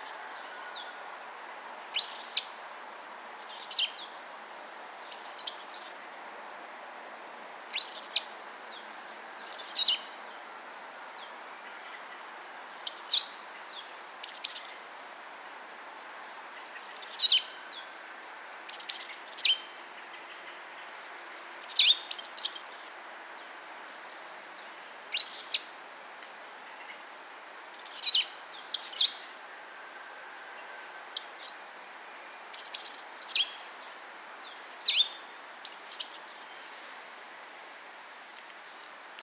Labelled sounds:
White-naped Brushfinch (Atlapetes albinucha)
- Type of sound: song